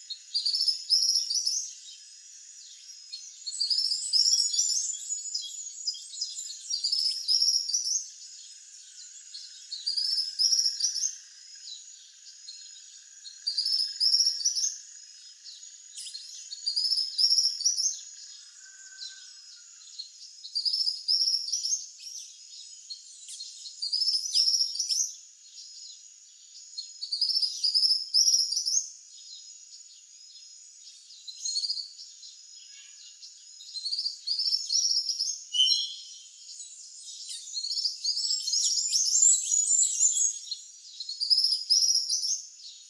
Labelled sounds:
Tropical Kingbird (Tyrannus melancholicus)
- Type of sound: dawn song